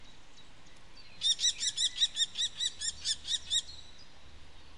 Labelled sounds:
Common Kestrel (Falco tinnunculus)
- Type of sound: flight call
- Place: Gmina Szczawnica (near Szczawnica), nowotarski, małopolskie, Poland
- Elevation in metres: 550
- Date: 2018-05-30 20:30
- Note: (Automated SM2 recording)